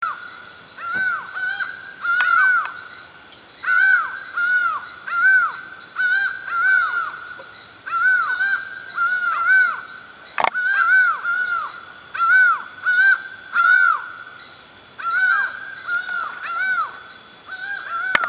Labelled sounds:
Laughing Falcon (Herpetotheres cachinnans)
- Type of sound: song
- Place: Reserva do Setor Sítio de Recreio Caraíbas-Goiânia, Goiás, Brazil
- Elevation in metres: 750
- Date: 2017-12-01 19:07
- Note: O casal vocaliza quase toda tarde e manhã na reserva do setor Sítio de Recreio Caraíbas